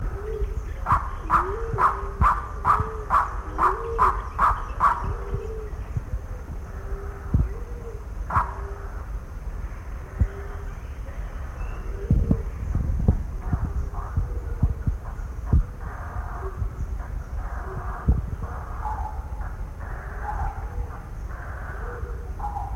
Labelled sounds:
Talaud Bush-hen (Amaurornis magnirostris)
- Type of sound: call
- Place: Talaud, Indonesia
- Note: Previously published on AVoCet as AV4813. Certainty: 100%. ID determined by: in response to playback of this call, an all-dark large rallid, something like an Amaurornis, but I wouldn't think itÕs A. olivacea, came out very briefly. It seems to be all darkish chocolate-colored with a pale blue very large bill.. GPS: estimate from Google Earth. Recorded 27 Aug-1 Sep 1996